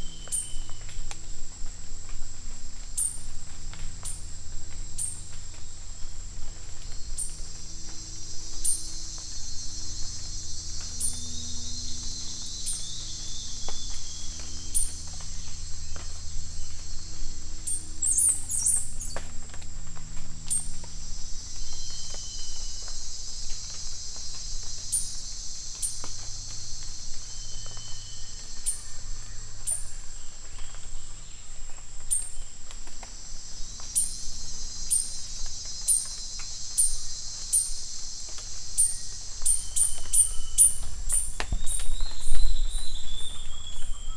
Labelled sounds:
Grey-headed Tanager (Eucometis penicillata)
- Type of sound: song